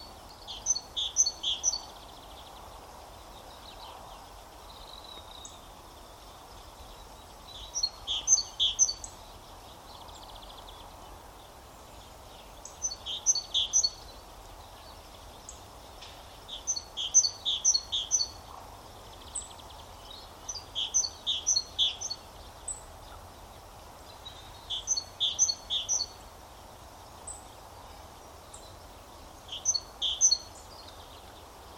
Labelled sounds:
Great Tit (Parus major)
- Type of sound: song